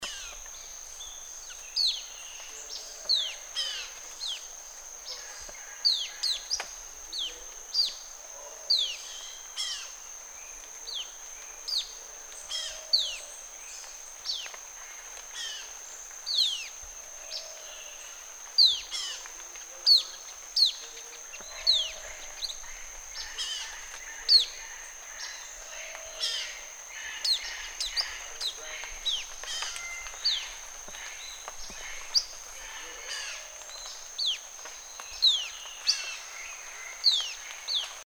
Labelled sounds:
Dot-winged Antwren (Microrhopias quixensis)
- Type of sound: call
- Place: Chan Chich lodge, Belize
- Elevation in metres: 140
- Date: 2019-03-06 07:30